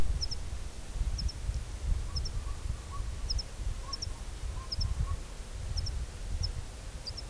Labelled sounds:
Meadow Pipit (Anthus pratensis)
- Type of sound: call
- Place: Gmina Kórnik (near Kromolice), Poznański, wielkopolskie, Poland
- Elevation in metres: 70
- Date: 2020-04-01 19:30